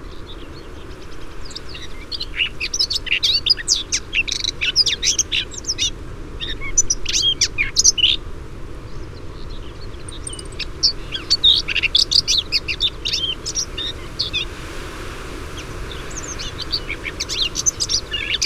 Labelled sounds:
Common Whitethroat (Curruca communis)
- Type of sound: song